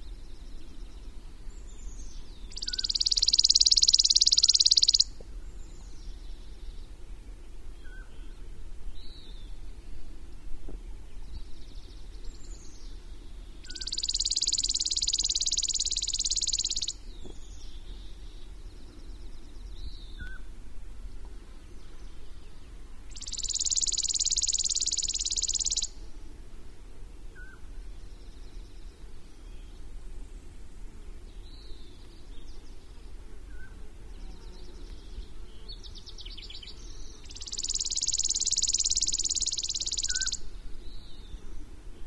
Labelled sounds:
Chipping Sparrow (Spizella passerina)
- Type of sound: song